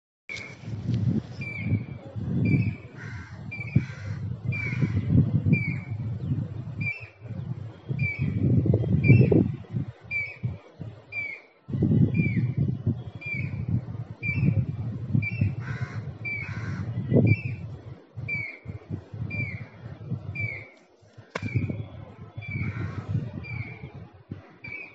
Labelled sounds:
Jacobin Cuckoo (Clamator jacobinus)
- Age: adult
- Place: Chennai, Tiruvallur, Tamil Nadu, India
- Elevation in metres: 10
- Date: 2021-06-28 18:00